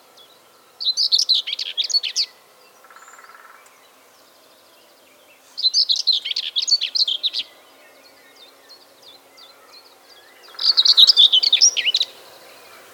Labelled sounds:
Common Whitethroat (Curruca communis)
- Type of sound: song
- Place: Arrondissement Antwerpen (near Kalmthout), Antwerp, Flanders, Belgium
- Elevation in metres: 20
- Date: 2022-04-18 10:00